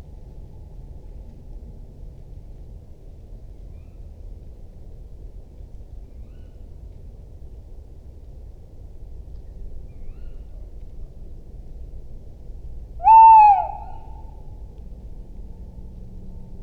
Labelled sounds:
Tawny Owl (Strix aluco)
- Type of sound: song